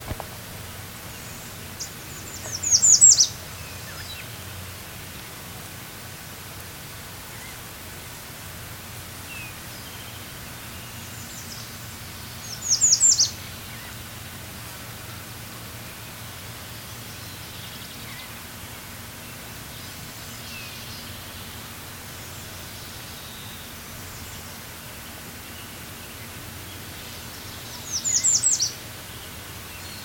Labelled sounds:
American Redstart (Setophaga ruticilla)
- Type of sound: song
- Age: adult
- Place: Sandy Hook, Monmouth Co., NJ, United States
- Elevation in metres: 0
- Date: 2020-05-15 07:00